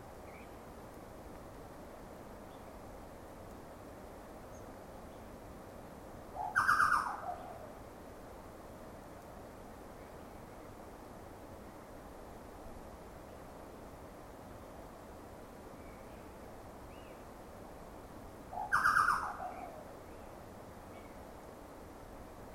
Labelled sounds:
Chucao Tapaculo (Scelorchilus rubecula)
- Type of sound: song